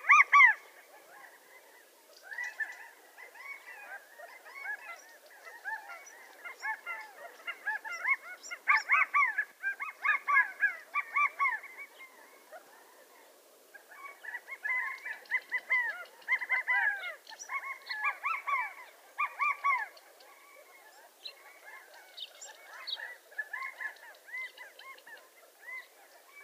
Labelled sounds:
California Quail (Callipepla californica)